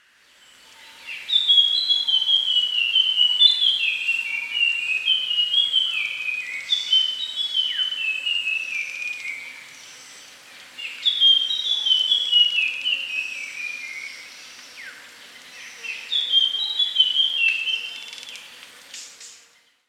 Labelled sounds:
Puff-throated Babbler (Pellorneum ruficeps)
- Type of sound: song
- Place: Huai Kha Khaeng Wildlife Sanctuary, Mae Poen District, Nakhon Sawan, Thailand
- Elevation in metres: 220
- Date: 2014-07-23 09:00